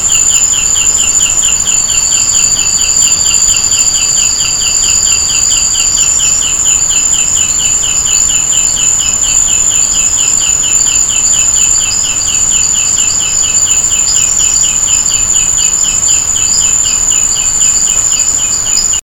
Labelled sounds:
El Oro Tapaculo (Scytalopus robbinsi)
- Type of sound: song